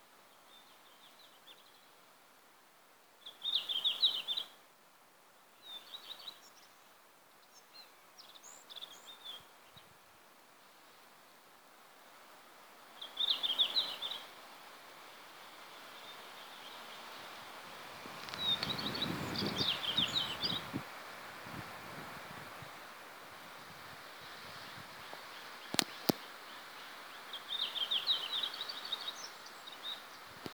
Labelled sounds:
Red-flanked Bluetail (Tarsiger cyanurus)
- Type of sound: song